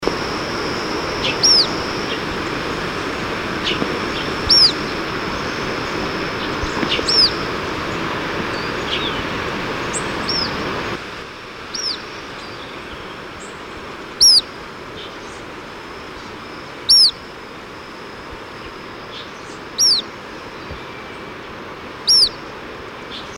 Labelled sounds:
Coopmans's Elaenia (Elaenia brachyptera)
- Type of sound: call
- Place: Esmeraldas: 7 km WNW Lita, Ecuador
- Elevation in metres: 750
- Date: 1992-08-21 09:30
- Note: Ref.: LVA 105-107